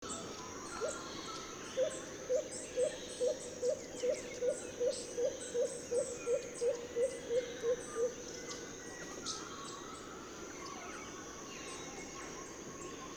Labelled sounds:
Pheasant Coucal (Centropus phasianinus)
- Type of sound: song
- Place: Noosa Heads, Queensland, Australia
- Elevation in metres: 10
- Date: 2011-10-26 05:30